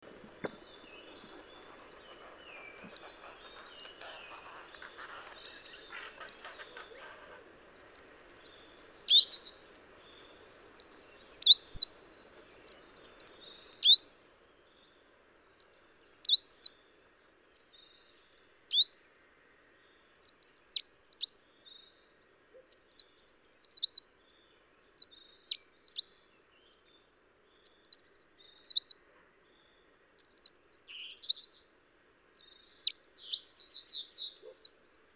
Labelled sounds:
Grey-hooded Warbler (Phylloscopus xanthoschistos)
- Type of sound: song
- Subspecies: xanthoschistos
- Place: Devalsari, Uttarakhand, India
- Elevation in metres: 1640
- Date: 2018-03-17 06:04
- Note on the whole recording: Semi-dark still, this is one of a series of three recordings of the same individual